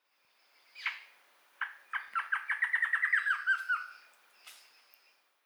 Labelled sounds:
Western Nicator (Nicator chloris)
- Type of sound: song
- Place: Forêt de la Lama, Benin
- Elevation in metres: 70
- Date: 2016-12-04 10:30
- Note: First call overlaps with a Red-billed Helmetshrike call